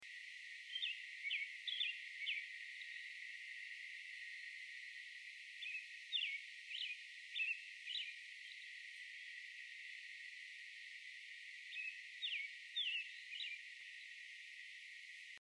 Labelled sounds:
American Robin (Turdus migratorius)
- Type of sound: song
- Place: Chapel Hill, Orange County, North Carolina, United States
- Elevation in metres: 120
- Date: 2020-04-14 07:30
- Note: Background noise filtered